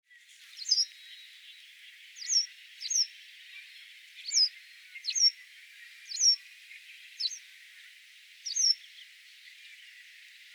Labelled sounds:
White Wagtail (Motacilla alba)
- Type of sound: call, duet
- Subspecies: alboides
- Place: Erhaiyue Wetland Park, Dali, Yunnan, China
- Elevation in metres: 2000
- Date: 2021-07-19 11:00